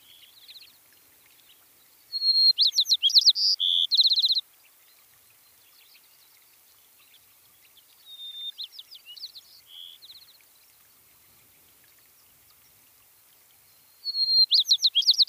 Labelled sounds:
White-crowned Sparrow (Zonotrichia leucophrys)
- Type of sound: song